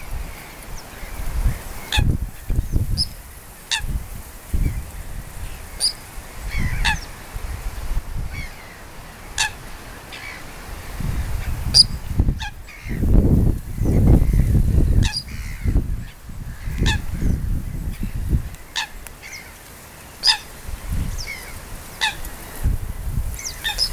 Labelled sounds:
Eurasian Coot (Fulica atra)